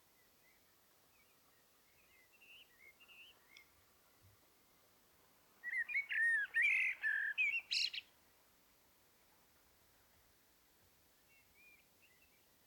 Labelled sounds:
Common Blackbird (Turdus merula)
- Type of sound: song